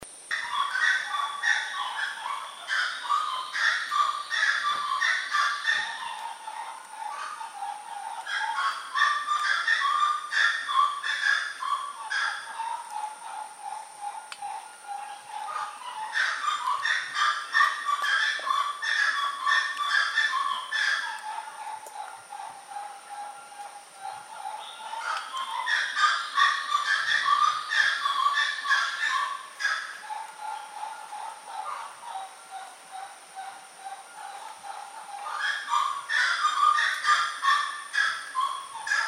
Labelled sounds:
Grey-cowled Wood Rail (Aramides cajaneus)
- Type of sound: duet, song, song in duet
- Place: Ilha de Marajó. Joanes, Brazil
- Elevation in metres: 20
- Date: 2005-11-04 06:20